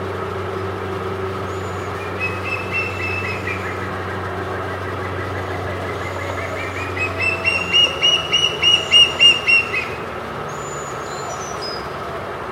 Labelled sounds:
Common Black Hawk (Buteogallus anthracinus)
- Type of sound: call
- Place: Palo Verde Ecological Reserve, Blythe, Riverside County, California, United States
- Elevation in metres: 90
- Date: 2015-04-22 06:00
- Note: High and low pass filters, amplification used in Audacity. Documentation also submitted to California Bird Records Committee. A pair was present with one bird calling in the recording